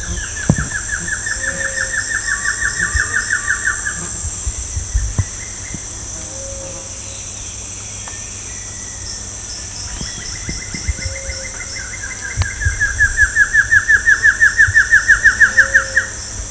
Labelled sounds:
Buff-throated Woodcreeper (Xiphorhynchus guttatus)
- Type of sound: song
- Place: Cocha Cashu Biological Station, Manu National Park, Peru
- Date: 2001-09-11
- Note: two songs, first distant; type 1song. Habitat: Evergreen lowland forest, Flood plain forest. Ref: CC7A478